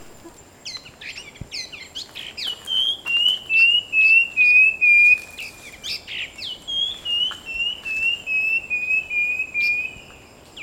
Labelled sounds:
Short-tailed Babbler (Pellorneum malaccense)